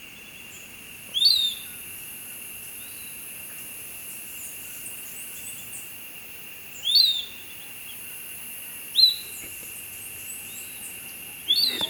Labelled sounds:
Piratic Flycatcher (Legatus leucophaius)
- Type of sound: call
- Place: Finca Bavaria, Uvita, Provincia de Puntarenas, Costa Rica
- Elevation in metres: 130
- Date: 2017-02-19 07:00
- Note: Unknown call of a flycatcher (bird not clearly seen). Heard near Uvita in SW Costa Rica on 19.february 2017. Can somebody help me? Thank you very much in advance